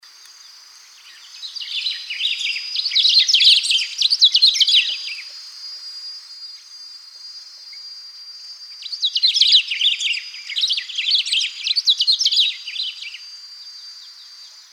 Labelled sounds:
Black-throated Saltator (Saltatricula atricollis)
- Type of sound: song
- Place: Tiradentes. Serra de São José, Brazil
- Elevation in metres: 1100
- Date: 2001-03-16 07:41